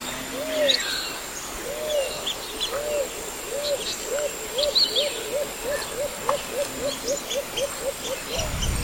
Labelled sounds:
Rose-crowned Fruit Dove (Ptilinopus regina)
- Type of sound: song
- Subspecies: xanthogaster
- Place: Yamdena, West Maluku Tenggara, Maluku, Indonesia
- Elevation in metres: 90
- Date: 2014-10-20 09:00